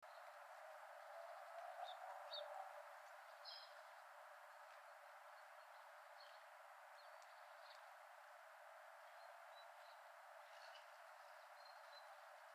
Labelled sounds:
Eurasian Tree Sparrow (Passer montanus)
- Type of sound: alarm call, call, song
- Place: Bobingen / Schwettinger -in Bayern, Germany
- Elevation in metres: 516
- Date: 2020-01-04 10:30